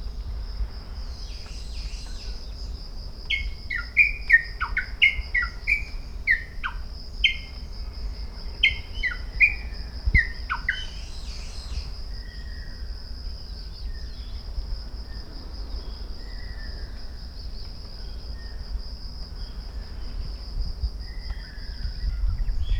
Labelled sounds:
Japanese Bush Warbler (Horornis diphone)
- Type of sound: song